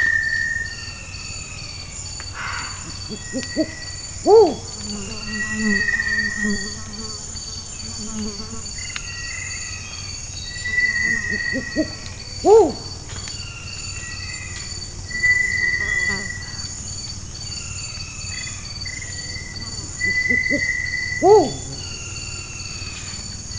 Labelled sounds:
Black-banded Owl (Strix huhula)
- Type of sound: song